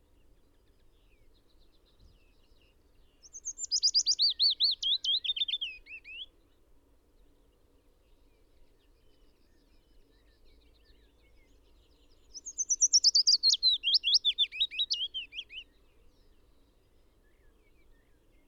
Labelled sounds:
Willow Warbler (Phylloscopus trochilus)
- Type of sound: song